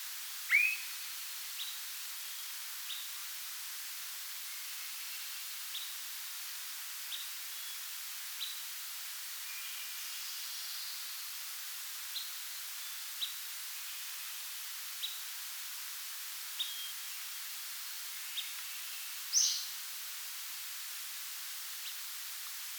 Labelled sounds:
Hammond's Flycatcher (Empidonax hammondii)